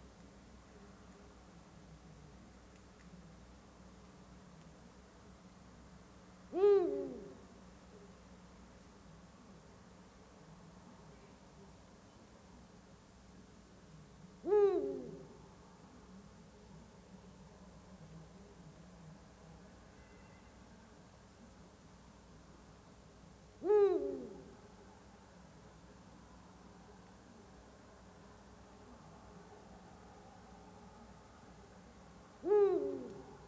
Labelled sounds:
Eurasian Eagle-Owl (Bubo bubo)
- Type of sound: song